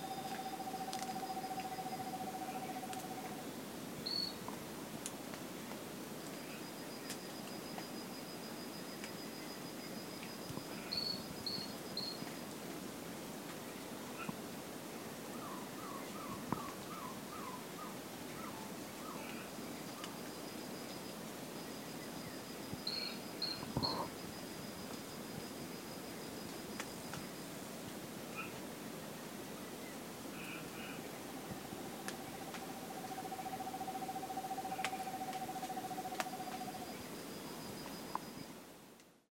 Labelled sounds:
Foothill Screech Owl (Megascops roraimae)
- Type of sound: song